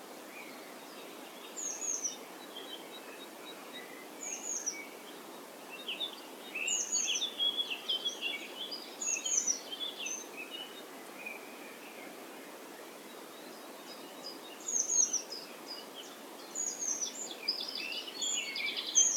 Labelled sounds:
Eurasian Blue Tit (Cyanistes caeruleus)